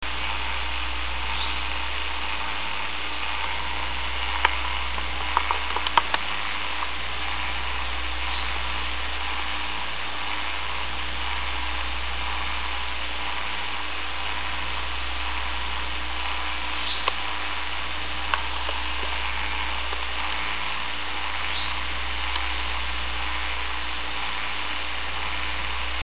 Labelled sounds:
Black-cheeked Gnateater (Conopophaga melanops)
- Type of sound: call
- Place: Engenho Cachoeira Linda, Barreiros, Pernambuco, Brazil
- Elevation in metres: 80
- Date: 2004-10-10 16:00